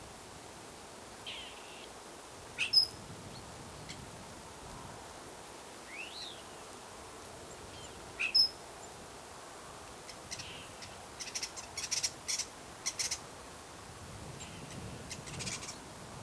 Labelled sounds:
Common Starling (Sturnus vulgaris)